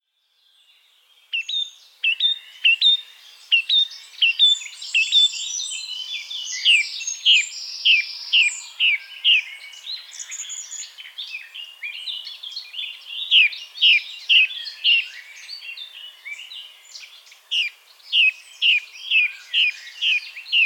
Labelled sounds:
Song Thrush (Turdus philomelos)
- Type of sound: song
- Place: Avesa, Verona, Veneto, Italy
- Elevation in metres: 100
- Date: 2019-03-31 08:00